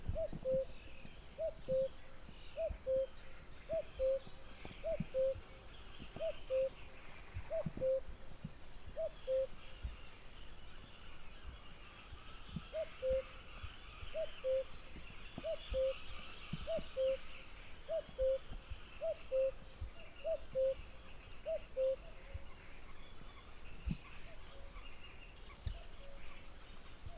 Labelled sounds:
Common Cuckoo (Cuculus canorus)
- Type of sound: song
- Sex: male
- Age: adult
- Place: Arrondissement de Châlons-en-Champagne (near Belval-en-Argonne), Marne, Grand Est, France
- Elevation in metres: 160
- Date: 2022-05-31 19:37